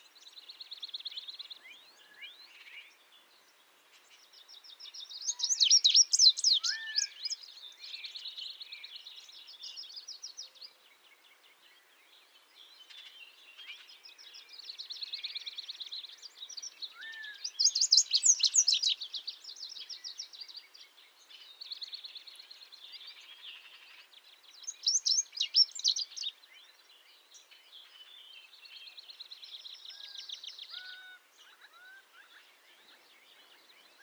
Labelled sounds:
Lazuli Bunting (Passerina amoena)
- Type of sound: song